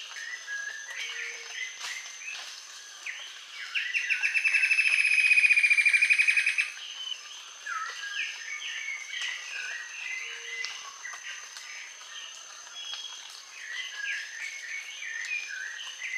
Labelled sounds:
Straight-billed Woodcreeper (Dendroplex picus)